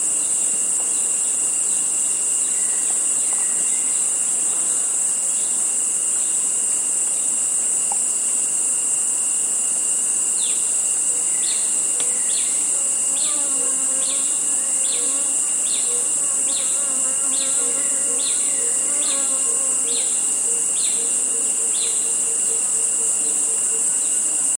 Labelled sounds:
Least Honeyguide (Indicator exilis)
- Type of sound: song